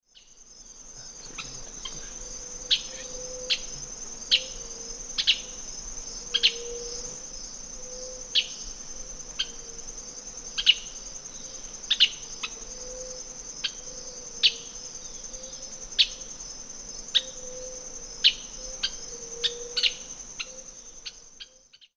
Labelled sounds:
Western Fire-eye (Pyriglena maura)
- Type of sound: call
- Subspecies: pacifica
- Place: Los Ríos: Jauneche, Ecuador
- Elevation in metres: 70